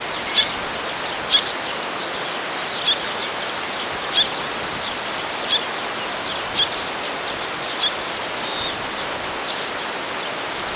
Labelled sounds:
Little Tern (Sternula albifrons)
- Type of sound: flight call
- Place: Cabanas de Tavira (near Cabanas), Tavira, Faro, Portugal
- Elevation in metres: 0
- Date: 2019-05-04 12:10